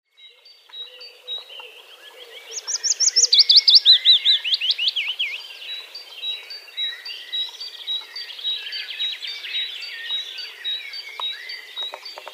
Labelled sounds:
Willow Warbler (Phylloscopus trochilus)
- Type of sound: song
- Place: Naturpark Stromberg-Heuchelberg, Baden-Württemberg, Germany
- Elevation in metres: 440
- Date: 2014-05-04
- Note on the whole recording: Early evening. Perched on top of a small tree (height 8-10 m)